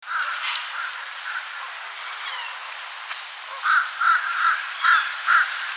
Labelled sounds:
Fish Crow (Corvus ossifragus)
- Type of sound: call
- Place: Circle B Bar Reserve, Lakeland, Polk County, Florida, United States
- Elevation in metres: 30
- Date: 2019-01-14 13:02